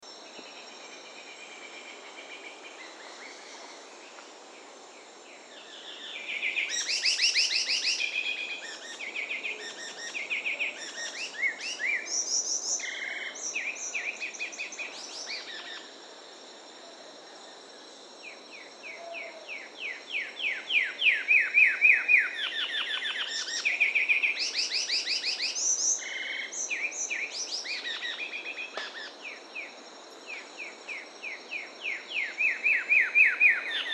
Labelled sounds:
Carmiol's Tanager (Chlorothraupis carmioli)
- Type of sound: call, song
- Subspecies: lutescens
- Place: Altos del Torreon, Altos de Cerro Azul, Panama
- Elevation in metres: 800
- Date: 2019-04-27 18:00
- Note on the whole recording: A small flock heading for its roost. This multiple calling and singing is a daily ritual, in the late pm. It goes on for minutes on end